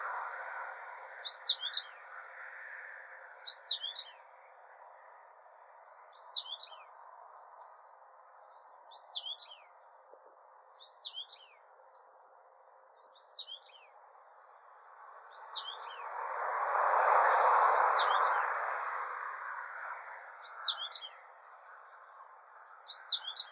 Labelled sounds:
Cuban Vireo (Vireo gundlachii)
- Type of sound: song
- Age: adult
- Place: Avenida San Francisco, Cotorro, Cuba
- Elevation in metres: 80
- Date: 2021-03-17 10:18